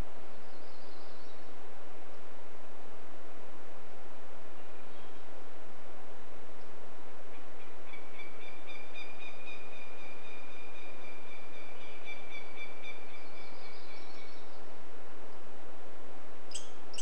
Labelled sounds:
Northern Goshawk (Accipiter gentilis)
- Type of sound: call